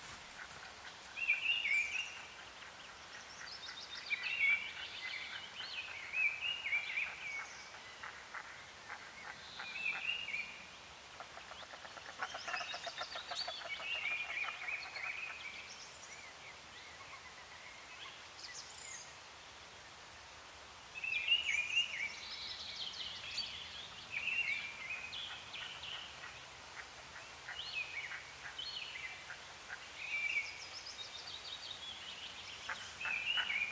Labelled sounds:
Common Merganser (Mergus merganser)
- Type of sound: flight call